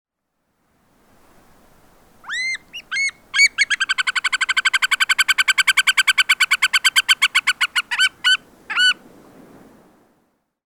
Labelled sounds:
American Oystercatcher (Haematopus palliatus)
- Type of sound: call
- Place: Paracas peninsula, Ica, Peru
- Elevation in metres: 220
- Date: 2016-12-06